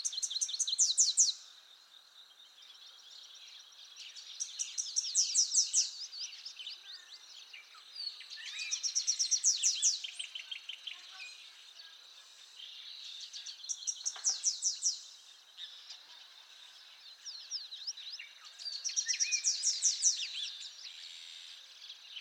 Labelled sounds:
Rufous-capped Warbler (Basileuterus rufifrons)
- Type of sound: song